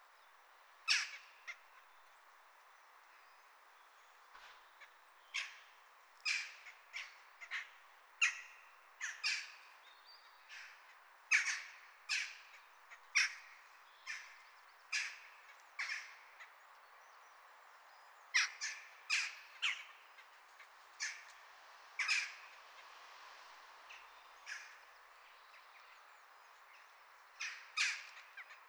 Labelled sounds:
Western Jackdaw (Coloeus monedula)
- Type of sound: call